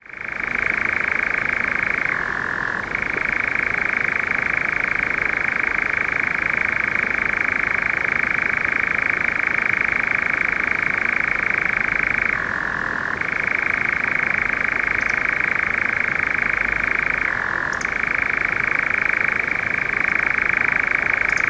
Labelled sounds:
European Nightjar (Caprimulgus europaeus)
- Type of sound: song
- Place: Aidu, Lüganuse parish, Ida-Viru maakond, Estonia
- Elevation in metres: 50
- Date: 2020-06-14 00:30